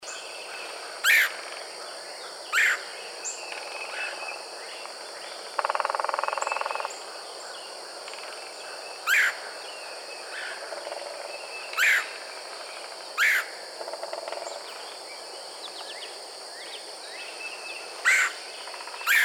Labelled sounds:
Red-headed Woodpecker (Melanerpes erythrocephalus)
- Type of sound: drumming, song
- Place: Farr Park, E Baton Rouge Parish, Louisiana, United States
- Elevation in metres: 20
- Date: 2012-03-25 09:50
- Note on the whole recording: Natural vocalizations and drumming from 4-5 individuals (different birds form other cuts from this site and date). Drumming is very quiet even at close distance